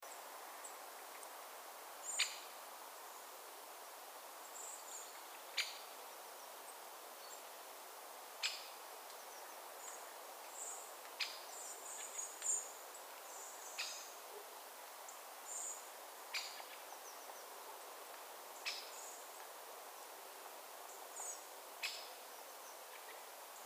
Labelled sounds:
Great Spotted Woodpecker (Dendrocopos major)
- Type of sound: call, call of male
- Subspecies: pinetorum
- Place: Łomianki Dolne near Warsaw, Poland
- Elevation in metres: 79
- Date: 2009-11-15 15:40